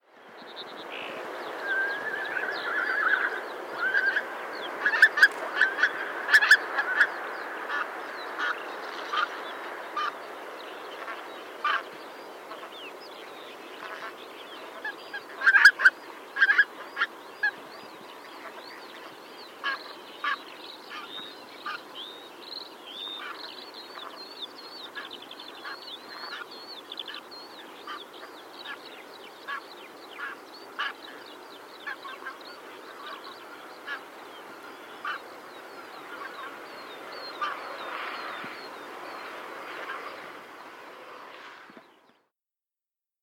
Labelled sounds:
Greater White-fronted Goose (Anser albifrons)
- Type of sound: call, flight call
- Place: Hjälstaviken, Sweden
- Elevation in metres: 0
- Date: 2021-03-27 11:00
- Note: Small flock flying in to feed on stubbe fields